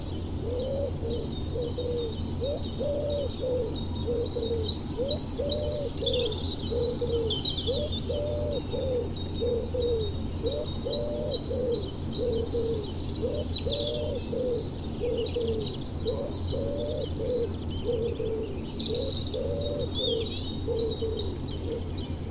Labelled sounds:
Common Wood Pigeon (Columba palumbus)
- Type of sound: call
- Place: Loosbroek, Bernheze, Noord-Brabant, Netherlands
- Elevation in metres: 10
- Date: 2021-05-01 06:09